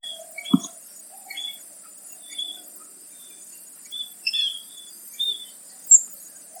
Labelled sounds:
Scaly-breasted Munia (Lonchura punctulata)
- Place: Makula Kocha, Seraikela Kharsawan, Jharkhand, India
- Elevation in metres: 200
- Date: 2019-11-11 06:30
- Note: Calls were coming from inside the nest